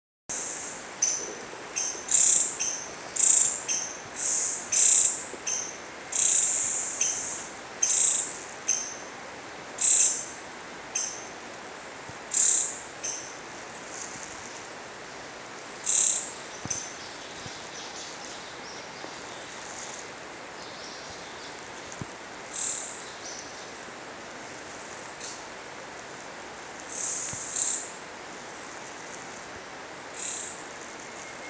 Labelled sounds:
White-eared Sibia (Heterophasia auricularis)
- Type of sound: call
- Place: Taiwan, Taichung City
- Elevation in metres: 1100
- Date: 2021-12-10 07:30